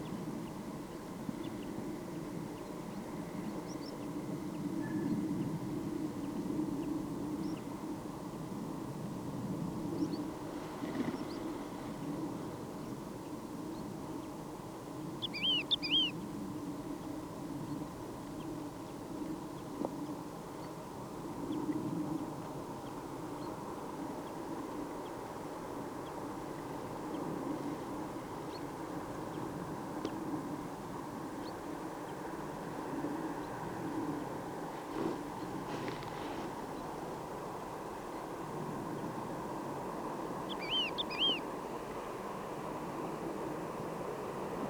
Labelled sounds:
Woodlark (Lullula arborea)
- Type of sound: flight call